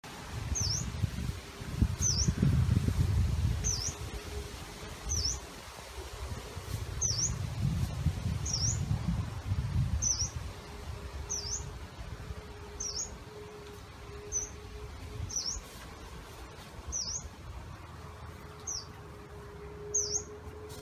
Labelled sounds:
Yellow-browed Warbler (Phylloscopus inornatus)
- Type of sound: call
- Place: Ronneby Municipality, Blekinge län, Sweden
- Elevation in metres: 40
- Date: 2017-10-09 16:00